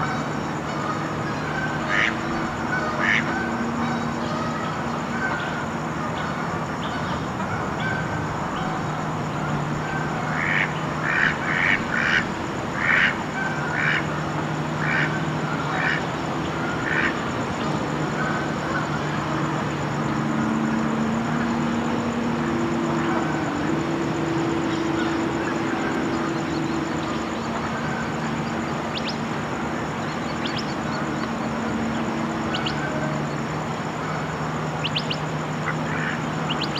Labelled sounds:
Mallard (Anas platyrhynchos)
- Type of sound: call